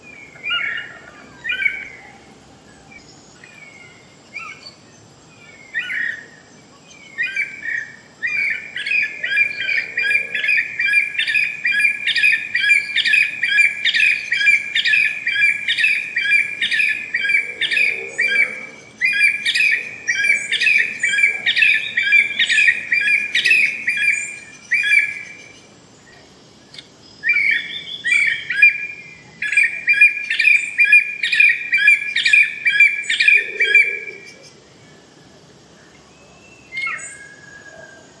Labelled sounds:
Black Nunbird (Monasa atra)
- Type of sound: song
- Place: Manaus, Amazonas, Brazil
- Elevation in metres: 110
- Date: 2019-07-30 9:13